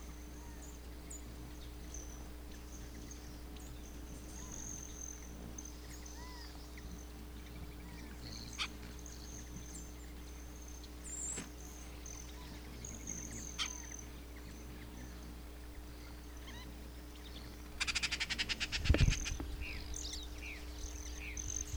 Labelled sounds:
Bullock's Oriole (Icterus bullockii)